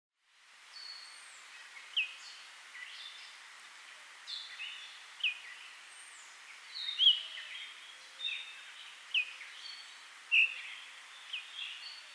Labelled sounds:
Baltimore Oriole (Icterus galbula)
- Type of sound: song
- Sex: male
- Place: Pennsylvania (near Gwynedd Valley), Montgomery County, Pennsylvania, United States
- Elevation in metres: 90
- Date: 2017-06-07 07:00